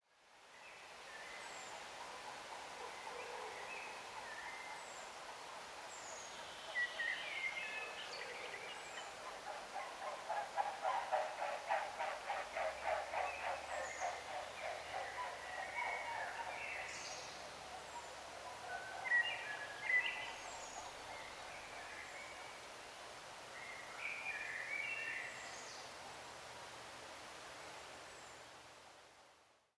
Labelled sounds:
Mute Swan (Cygnus olor)
- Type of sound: wings
- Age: adult
- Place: Örstig, Nyköping Municipality, Södermanland County, Sweden
- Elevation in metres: 0
- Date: 2022-06-06
- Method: in the hand
- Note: Hábitat de bosque variado con helechos y matorral